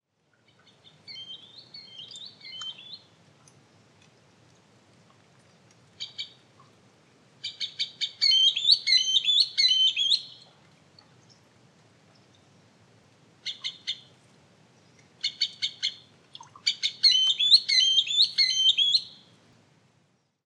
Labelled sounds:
Green Sandpiper (Tringa ochropus)
- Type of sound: song
- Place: Bådahällan, Umeå Municipality, Västerbotten County, Sweden
- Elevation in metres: 0
- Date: 2023-05-08 06:00